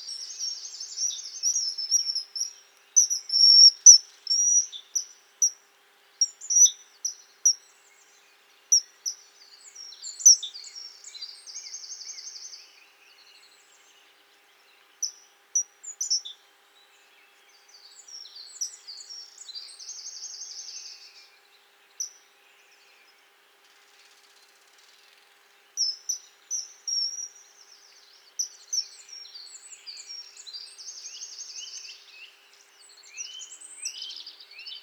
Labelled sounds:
Common Kingfisher (Alcedo atthis)
- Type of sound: song